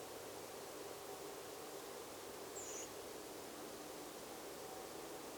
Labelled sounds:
Redwing (Turdus iliacus)
- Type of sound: aberrant, flight call, nocturnal flight call
- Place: Tjele, Viborg Municipality, Central Denmark Region, Denmark
- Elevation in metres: 10
- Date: 2022-03-18 04:00